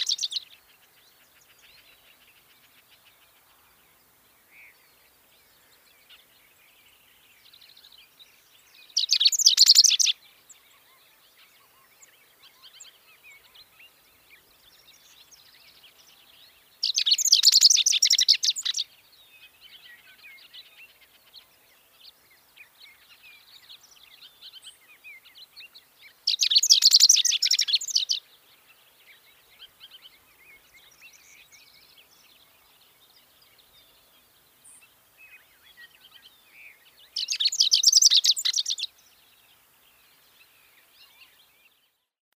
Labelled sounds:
Rufous-crowned Sparrow (Aimophila ruficeps)
- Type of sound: song